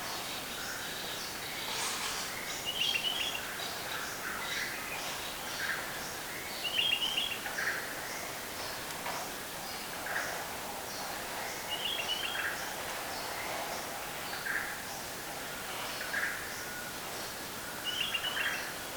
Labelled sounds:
Dapple-throat (Arcanator orostruthus)
- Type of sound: call